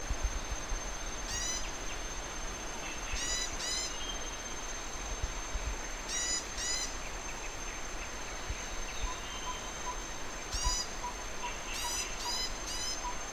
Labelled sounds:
Grey-backed Camaroptera (Camaroptera brevicaudata)
- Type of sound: call
- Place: Itombwe Mountains, Kangala Forest, Congo (Democratic Republic)
- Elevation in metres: 2250
- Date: 2012-04-09